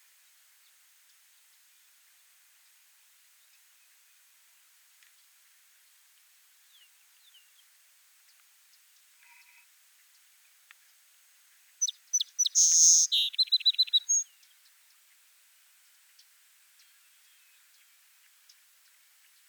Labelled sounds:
Song Sparrow (Melospiza melodia)
- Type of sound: song